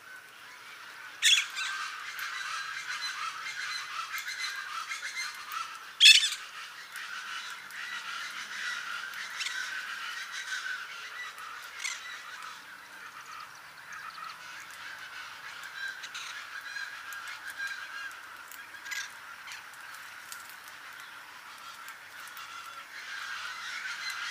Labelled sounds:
Green Parakeet (Psittacara holochlorus)